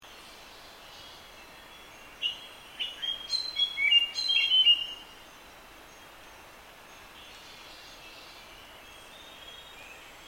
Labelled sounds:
Visayan Bulbul (Hypsipetes guimarasensis)
- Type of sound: call, song
- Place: Negros; Patag, Philippines
- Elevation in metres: 830
- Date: 2010-05-14
- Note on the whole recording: Previously published on AVoCet as AV10791. Certainty: 100%. ID determined by: not specifically indicated; recordist normally sees birds recorded and indicates if any question. GPS: recordist's estimate